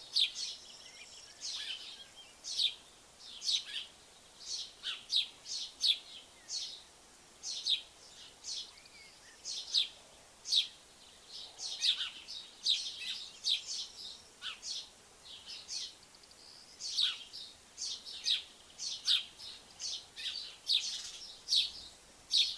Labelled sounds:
House Sparrow (Passer domesticus)